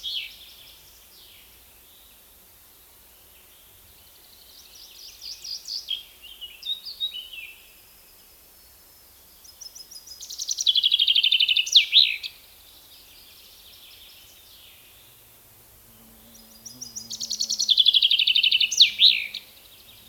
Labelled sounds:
Common Chaffinch (Fringilla coelebs)
- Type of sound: song